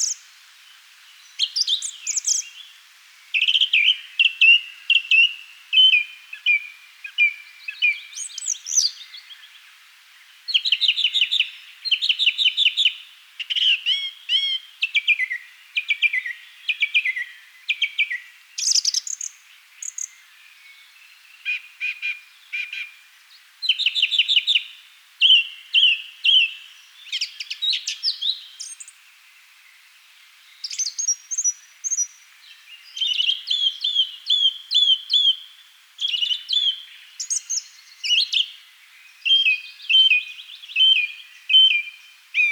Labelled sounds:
Song Thrush (Turdus philomelos)
- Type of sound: song